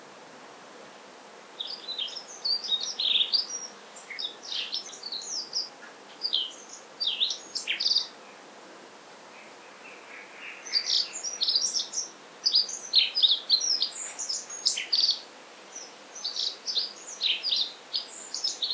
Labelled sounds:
Dunnock (Prunella modularis)
- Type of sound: song, subsong
- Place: Arnhem, Arnhem, Gelderland, Netherlands
- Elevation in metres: 40
- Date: 2017-02-16 12:00